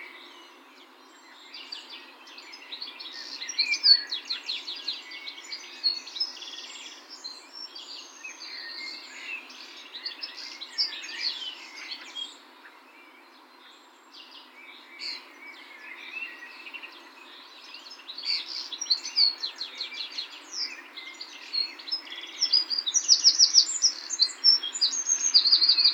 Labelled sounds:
European Goldfinch (Carduelis carduelis)